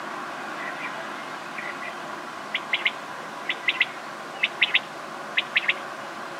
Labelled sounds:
Common Quail (Coturnix coturnix)
- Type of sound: nocturnal flight call
- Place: Martinengo, Provincia di Bergamo, Lombardia, Italy
- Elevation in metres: 150
- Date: 2022-05-12 04:00